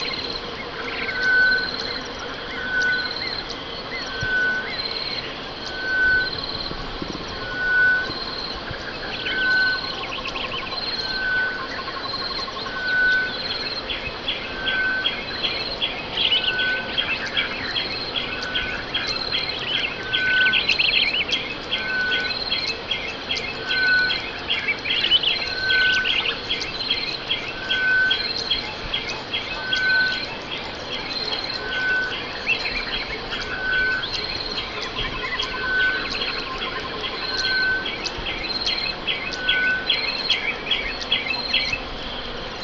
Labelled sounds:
East Coast Boubou (Laniarius sublacteus)
- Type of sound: call
- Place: Unguja Ukuu (western part of Jozani NP_rarely visited_includes birds from just outside the forest), Tanzania
- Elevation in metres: 35
- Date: 2021-01-29 13:22